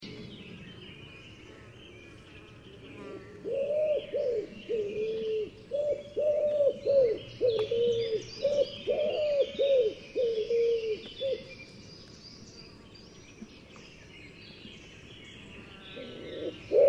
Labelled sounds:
Common Wood Pigeon (Columba palumbus)
- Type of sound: song
- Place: El Baix Llobregat (near Molins de Rei), Barcelona, Catalunya, Spain
- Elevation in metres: 160
- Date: 2015-07-13 08:58